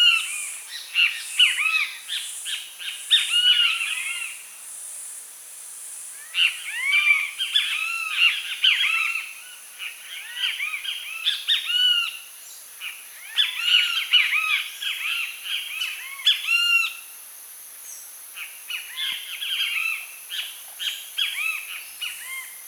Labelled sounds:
Great Kiskadee (Pitangus sulphuratus)